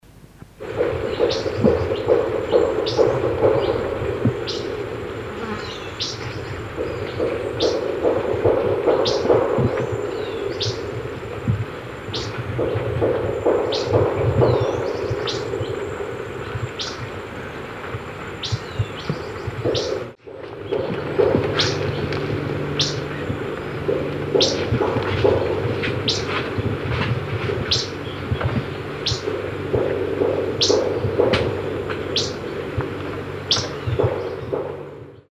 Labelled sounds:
Acadian Flycatcher (Empidonax virescens)
- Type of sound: call
- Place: Esmeraldas: Mache-Chindul Hills: Estación Biológica Jatun Sacha Bilsa, Ecuador
- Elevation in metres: 600
- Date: 1997-02-10 10:40